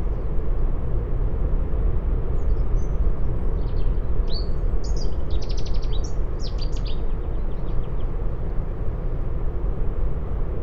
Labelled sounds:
Cetti's Warbler (Cettia cetti)
- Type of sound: song
- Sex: male
- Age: adult
- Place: Tacumshin Lake (East End), County Wexford, Ireland
- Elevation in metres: 0
- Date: 2023-03-17 19:00
- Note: Burst of song at dusk